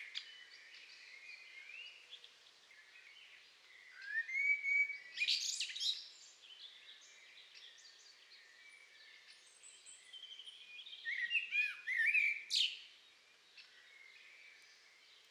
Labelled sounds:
Common Blackbird (Turdus merula)
- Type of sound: song